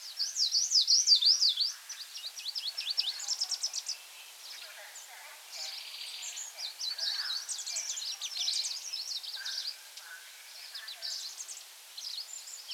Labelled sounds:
Two-barred Warbler (Phylloscopus plumbeitarsus)